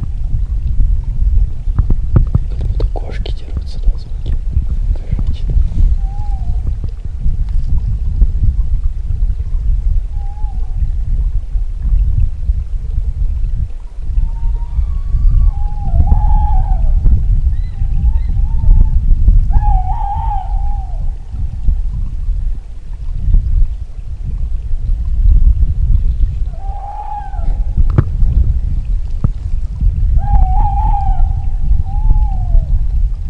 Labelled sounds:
Tawny Owl (Strix aluco)